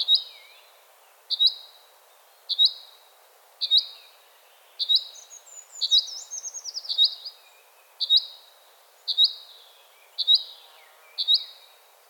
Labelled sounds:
Common Chaffinch (Fringilla coelebs)
- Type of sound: call